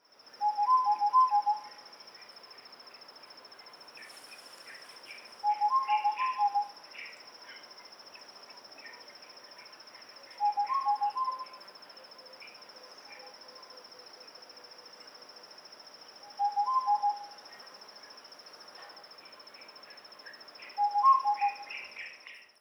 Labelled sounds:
Tropical Boubou (Laniarius major)
- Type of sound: song
- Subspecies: ambiguus
- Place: Ol Donyo Sabuk National Park, Machakos, Kenya
- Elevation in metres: 1700
- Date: 2019-06-02 09:30